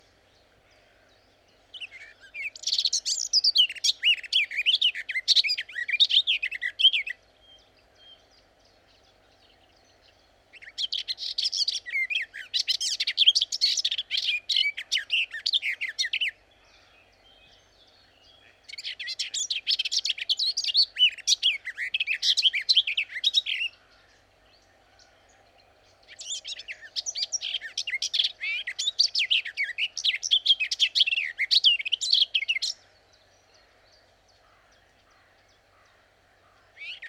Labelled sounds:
Garden Warbler (Sylvia borin)
- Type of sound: song
- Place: Ravensburg (near Bad Wurzach), Tübingen, Baden-Württemberg, Germany
- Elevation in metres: 650
- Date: 2015-05-13 06:00